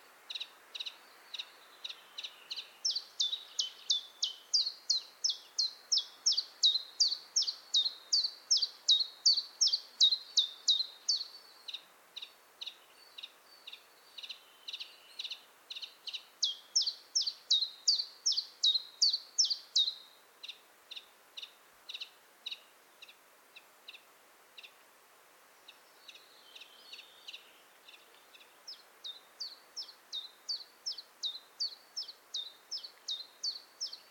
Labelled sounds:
Common Chiffchaff (Phylloscopus collybita)
- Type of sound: song